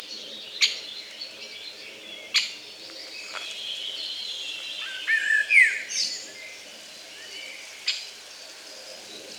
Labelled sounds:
Great Spotted Woodpecker (Dendrocopos major)
- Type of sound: call
- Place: Dithmarschen (near Heide), Schleswig-Holstein, Germany
- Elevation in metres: 0
- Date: 2019-06-05 19:45